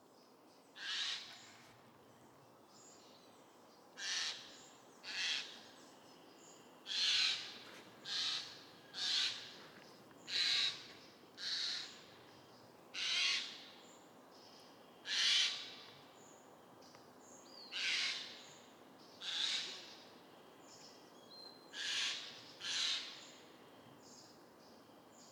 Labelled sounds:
Eurasian Jay (Garrulus glandarius)
- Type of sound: alarm call, call
- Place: Brumunddal, Langodden, Furnesfjorden, Norway
- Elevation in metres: 120
- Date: 2023-07-14 14:18